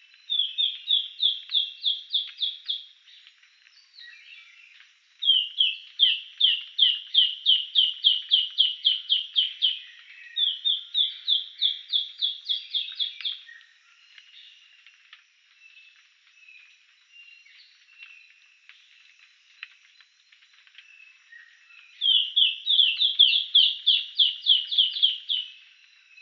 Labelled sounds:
Bare-crowned Antbird (Gymnocichla nudiceps)
- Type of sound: song